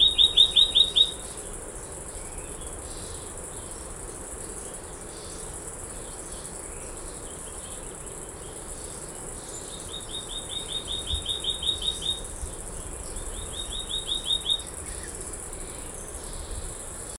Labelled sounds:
Scrub Greenlet (Hylophilus flavipes)
- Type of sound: song